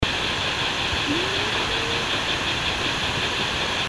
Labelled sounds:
Swinhoe's Pheasant (Lophura swinhoii)
- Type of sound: call
- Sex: male
- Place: Kwanghua (nr Fireflies), Zhuqi Township, Chiayi County, Taiwan
- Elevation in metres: 1200
- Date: 2014-05-02 09:30